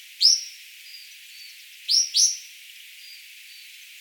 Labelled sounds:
Baglafecht Weaver (Ploceus baglafecht)
- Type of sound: call
- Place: Agoro Agu Forest Reserve, Lamwo, Northern Region, Uganda
- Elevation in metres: 1900
- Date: 2016-08-07 07:15